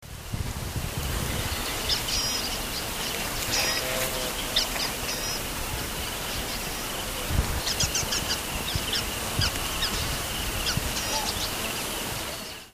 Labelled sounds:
Rock-loving Cisticola (Cisticola emini)
- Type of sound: alarm call, call
- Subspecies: emini
- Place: Gembe Hills, Kenya
- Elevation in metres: 1500
- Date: 2012-02-20 10:30
- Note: Frustratingly, only discovered as a background recording and not noticed in the field so not great sound quality. This cut has been edited with some intervals shortened. A new site for this local species and these calls, in particular the squeaky see-saw notes starting at 7sec, identical to those given by birds in the nearby Masai Mara. Habitat: steep slopes with mostly short grass and patches of bare rocky ground (actual boulders few and far between), scattered trees and clumps of sparse shrubs. Very much a Serengeti-type savannah ecosystem